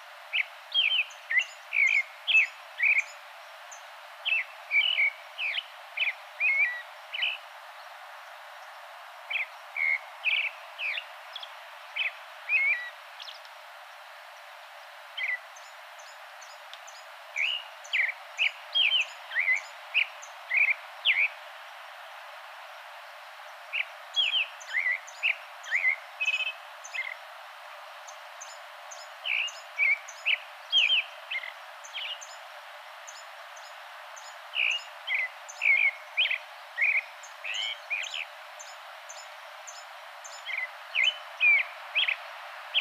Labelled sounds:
Creamy-bellied Thrush (Turdus amaurochalinus)
- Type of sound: song